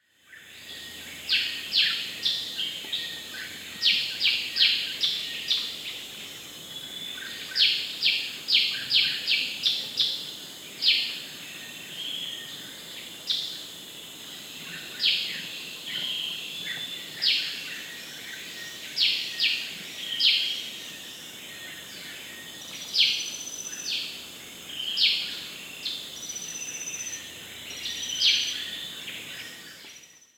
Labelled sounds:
Black-headed Bulbul (Brachypodius melanocephalos)
- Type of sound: call
- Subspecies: melanocephalos
- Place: Lambir Hills National Park, Sarawak, Malaysia
- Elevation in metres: 170
- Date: 2015-07-25 08:00